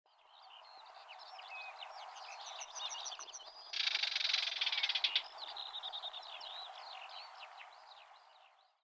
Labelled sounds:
Barred Warbler (Curruca nisoria)
- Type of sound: alarm call
- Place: Gmina Żuromin (near Młudzyn), żuromiński, mazowieckie, Poland
- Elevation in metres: 120
- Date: 2016-05-05 10:00